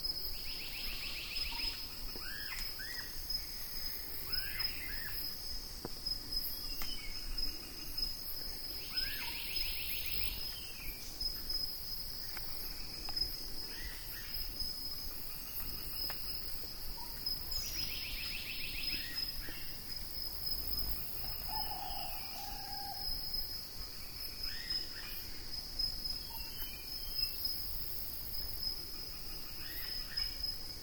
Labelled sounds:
Banggai Crow (Corvus unicolor)
- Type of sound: call